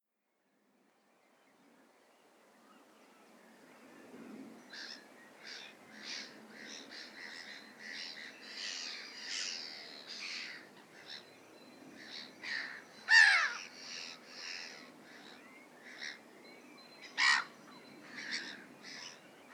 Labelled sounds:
Black-headed Gull (Chroicocephalus ridibundus)
- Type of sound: call, flight call
- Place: Oosterend Terschelling, Terschelling, Friesland, Netherlands
- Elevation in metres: 0
- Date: 2017-05-13 07:20